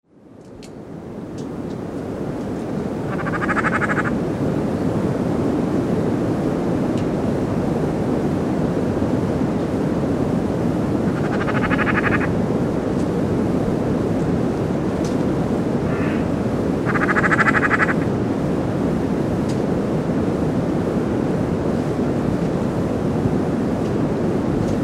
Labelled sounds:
Yellow-billed Cacique (Amblycercus holosericeus)
- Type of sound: call
- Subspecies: australis
- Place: Azuay: Río Mazan, Ecuador
- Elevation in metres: 3200
- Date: 1995-02-15 08:30